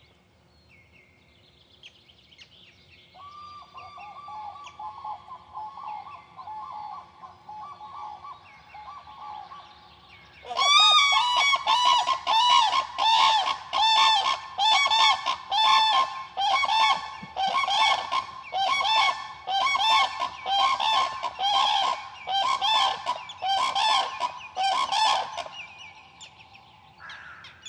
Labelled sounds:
Common Crane (Grus grus)
- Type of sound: call